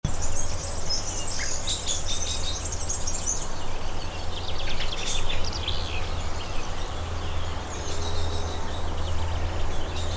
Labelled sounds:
European Serin (Serinus serinus)
- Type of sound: song
- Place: Savigny-lès-Beaune, Côte-d'Or, Bourgogne Franche-Comté, France
- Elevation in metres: 260
- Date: 2017-06-10 06:30
- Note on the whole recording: Village outskirts with mature trees above hillside vineyards. I am interested in the bird that sings 0-3.5 seconds, 24-29 seconds, 32.5-36 seconds, 38.5 - 43.5 seconds, and finally at 57.59.5 seconds. The song is in general very high frequency between 5khz and 9khz. I thought it might be something like a Skylark or Goldfinch but the frequency is too high